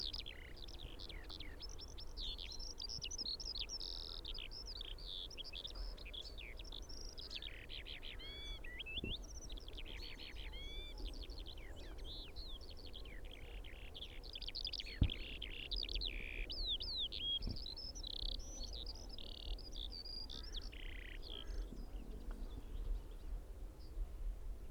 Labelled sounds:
Eurasian Skylark (Alauda arvensis)
- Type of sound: song
- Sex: male
- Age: adult
- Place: Ryedale District, (near Weaverthorpe), North Yorkshire, England, United Kingdom
- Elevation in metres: 110
- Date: 2021-04-22 07:37
- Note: Skylark song ... dpa 4060s in parabolic to MixPre3 ... not edited ... background noise ... descending